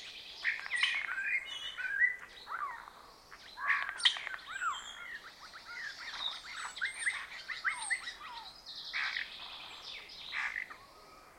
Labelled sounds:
Common Starling (Sturnus vulgaris)
- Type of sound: song